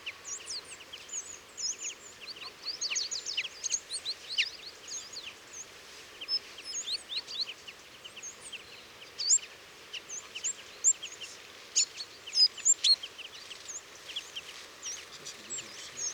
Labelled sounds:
Great Tit (Parus major)
- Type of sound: flight call
- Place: Carolles, Manche, Normandie, France
- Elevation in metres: 40
- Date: 2021-10-25 09:00